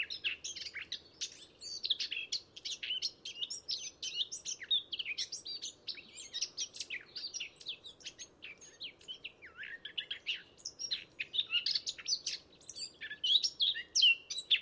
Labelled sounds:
Eurasian Blackcap (Sylvia atricapilla)
- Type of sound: song